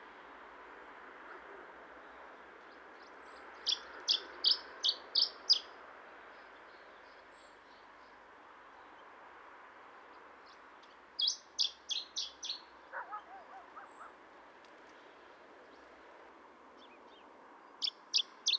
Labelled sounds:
Canary Islands Chiffchaff (Phylloscopus canariensis)
- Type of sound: song